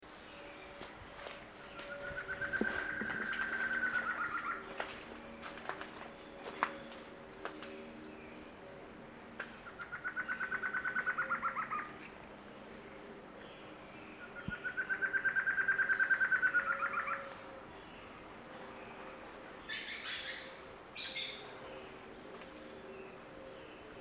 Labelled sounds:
Amazonian Antshrike (Thamnophilus amazonicus)
- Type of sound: song
- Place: Caracaraí, Roraima, Brazil
- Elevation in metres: 50
- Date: 2022-01-11 07:40